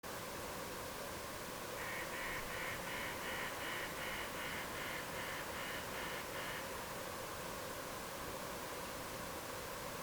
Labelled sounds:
Spotted Nutcracker (Nucifraga caryocatactes)
- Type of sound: call
- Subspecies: macrorhynchos
- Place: Momskiy Natsional'nyy Ulus, Sakha Republic, Russian Federation
- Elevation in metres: 500
- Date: 2021-06-12 16:00